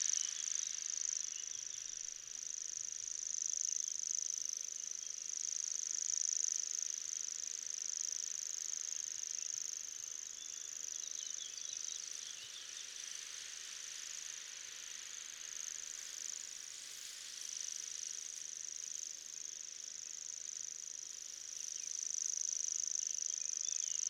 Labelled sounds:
Common Grasshopper Warbler (Locustella naevia)
- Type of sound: song